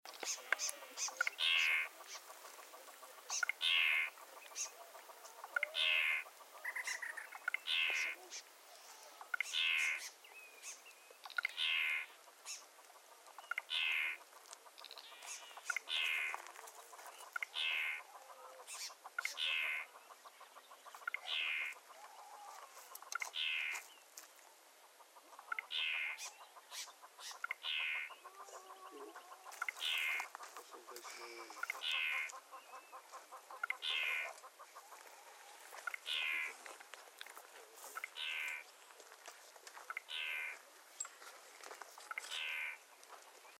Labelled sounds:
Red-naped Bushshrike (Laniarius ruficeps)
- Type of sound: call
- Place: Borena, Oromia, Ethiopia
- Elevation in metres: 750
- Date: 2015-01-17 10:15